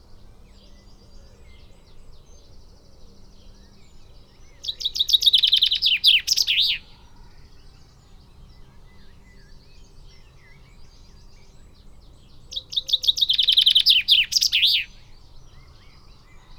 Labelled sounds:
Common Chaffinch (Fringilla coelebs)
- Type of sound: song